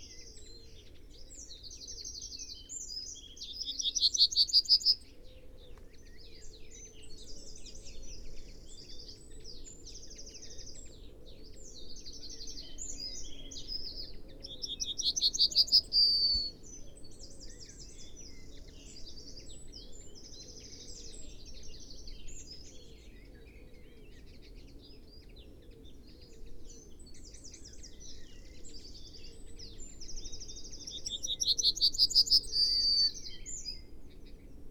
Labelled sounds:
Yellowhammer (Emberiza citrinella)
- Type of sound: song